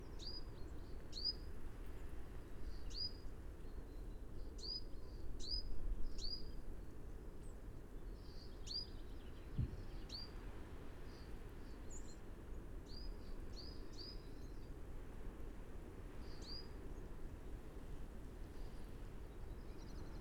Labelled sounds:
Coal Tit (Periparus ater)
- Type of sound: call
- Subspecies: britannicus
- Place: Ryedale District, (near West Lutton), North Yorkshire, England, United Kingdom
- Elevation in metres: 100
- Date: 2019-03-11 07:08